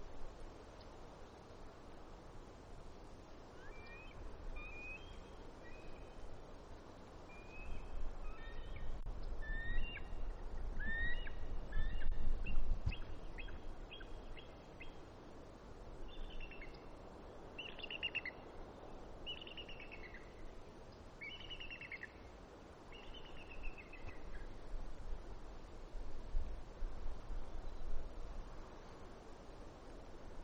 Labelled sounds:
Bald Eagle (Haliaeetus leucocephalus)
- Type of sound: call